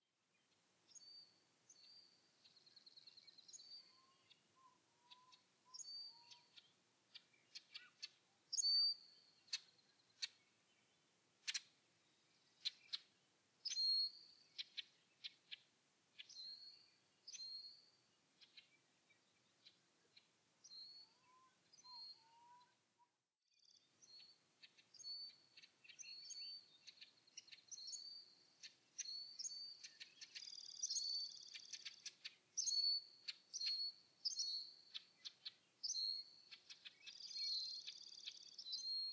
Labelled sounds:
Rusty Blackbird (Euphagus carolinus)
- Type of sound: call, song
- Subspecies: carolinus
- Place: Yukon, Unorganized (near Beaver Creek), Yukon, Yukon Territory, Canada
- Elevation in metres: 600
- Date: 2017-06-09 04:45
- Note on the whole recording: Filtered for wind. Interval between bouts reduced - gap in time at 0:23